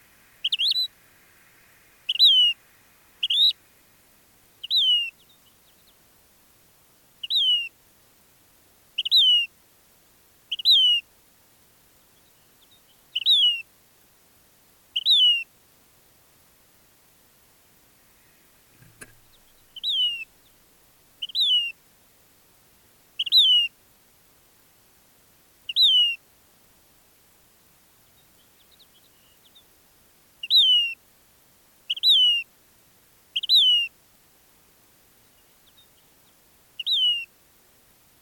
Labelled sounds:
Say's Phoebe (Sayornis saya)
- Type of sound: song